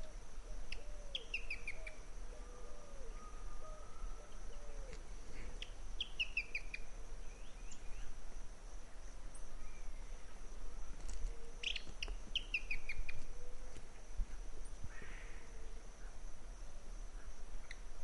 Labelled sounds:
Pearly-vented Tody-Tyrant (Hemitriccus margaritaceiventer)
- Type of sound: song